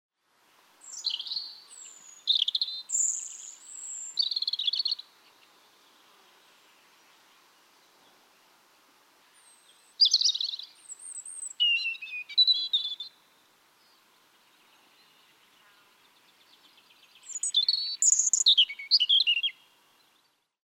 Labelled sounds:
European Robin (Erithacus rubecula)
- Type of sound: song
- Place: Madeira, Madeira, Portugal
- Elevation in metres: 1300
- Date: 2017-06-05 12:00